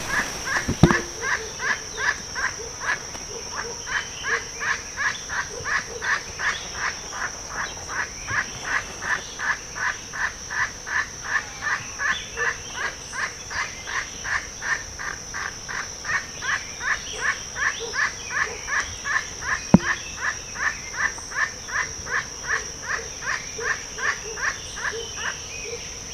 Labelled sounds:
Groove-billed Toucanet (Aulacorhynchus sulcatus)
- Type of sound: song
- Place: near La Minca below RNA El Dorado, Sierra de Santa Marta, Magdalena, Colombia
- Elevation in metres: 800
- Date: 2016-04-03 07:00